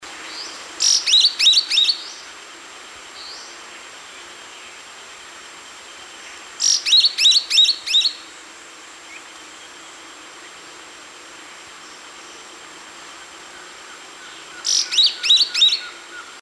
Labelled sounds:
Yellow-green Grosbeak (Caryothraustes canadensis)
- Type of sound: song
- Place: Reserva Biológica A. Ruschi, ES, Brazil
- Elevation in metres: 850
- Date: 1997-11-08 11:30